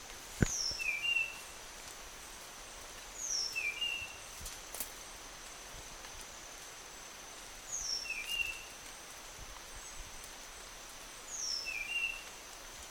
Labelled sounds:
White-breasted Wood Wren (Henicorhina leucosticta)
- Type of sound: song
- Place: TCU Research Station, Costa Rica
- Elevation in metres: 700
- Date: 2011-05-18 15:00